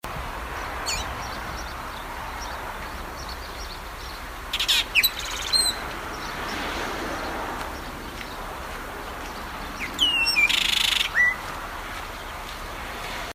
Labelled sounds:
Austral Blackbird (Curaeus curaeus)
- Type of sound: song
- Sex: male
- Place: San Carlos de Bariloche, Bariloche, Río Negro, Argentina
- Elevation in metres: 800
- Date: 2016-12-29 10:00
- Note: From about 20ft away on an electrical wire near a grassy, weedy field with sparse 15-20ft tall conifers. Amplified and 96hz high pass filter with Audacity